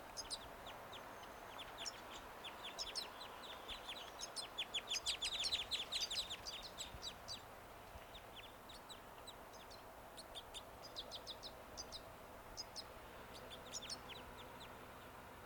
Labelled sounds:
Red Crossbill (Loxia curvirostra)
- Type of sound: call, flight call
- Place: Diamondfield Jack Campground, South Hills, Sawtooth National Forest, Cassia County, Idaho, United States
- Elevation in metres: 2100
- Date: 2020-06-28 18:00